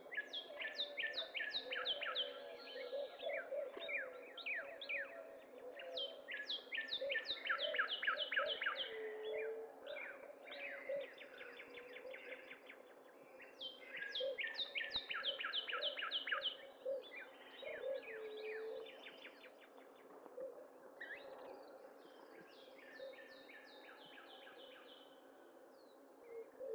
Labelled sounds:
Russet-crowned Motmot (Momotus mexicanus)
- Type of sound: call